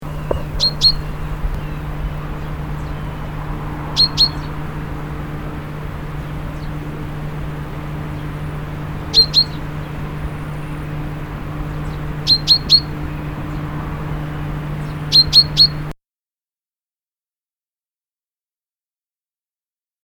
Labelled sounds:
Common Chaffinch (Fringilla coelebs)
- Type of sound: call
- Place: fr, Crete de couret, Luz SAint SAuveur, Hautes Pyrénées, France
- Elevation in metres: 450
- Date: 2011-07-11
- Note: femelle, road on back